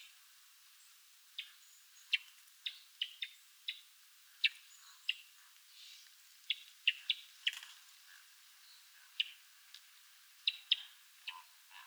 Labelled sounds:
Hermit Thrush (Catharus guttatus)
- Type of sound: call